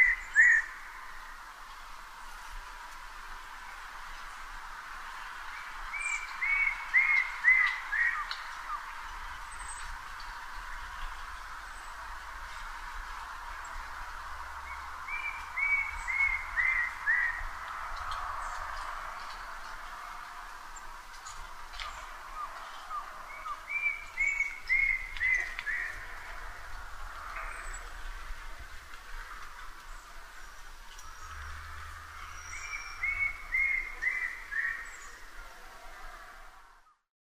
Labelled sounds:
Ocellated Quail (Cyrtonyx ocellatus)
- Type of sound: call